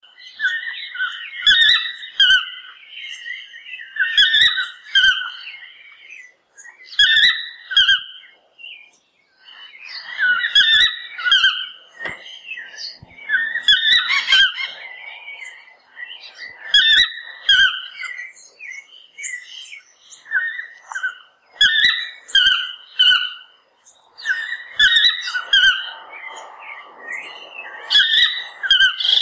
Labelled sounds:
Yellow-throated Toucan (Ramphastos ambiguus)
- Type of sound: call
- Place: Wilson Botanical Garden, Las Cruces, Puntaneras, Costa Rica
- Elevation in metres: 1200
- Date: 2014-03-26 05:30